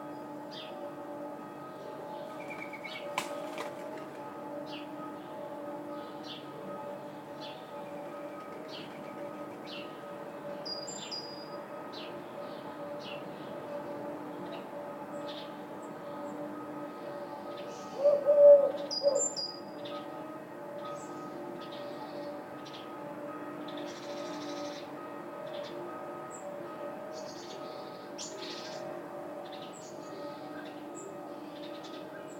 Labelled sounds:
Eurasian Collared Dove (Streptopelia decaocto)
- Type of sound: song